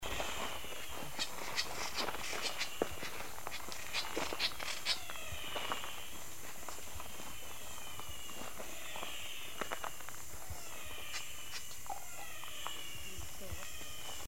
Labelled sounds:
Black-crowned Tityra (Tityra inquisitor)
- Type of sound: call
- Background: Formula One Frogs (Physalaemus cuqui)
- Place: Pousada Caiman, Matto Grosso do Sul state, Brazil
- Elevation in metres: 190
- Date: 2006-03-14 16:30
- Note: Male (one of pair) from canopy of tree (about 12m up) in dense island of trees in 'cerrado'. Natural vocalizations